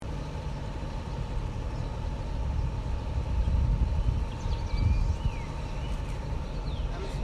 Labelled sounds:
Eastern Crowned Warbler (Phylloscopus coronatus)
- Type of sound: song
- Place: 如东小洋口防风林, China
- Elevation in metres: -10
- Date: 2019-04-20 07:30